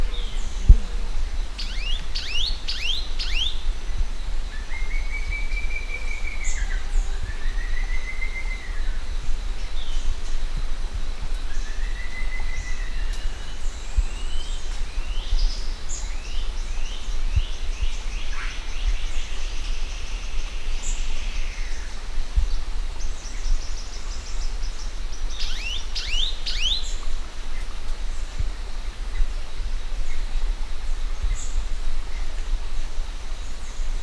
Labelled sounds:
Black-capped Foliage-gleaner (Philydor atricapillus)
- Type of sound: song
- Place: Macarani, Bahia, Brazil
- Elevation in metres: 320
- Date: 2016-09-25 10:00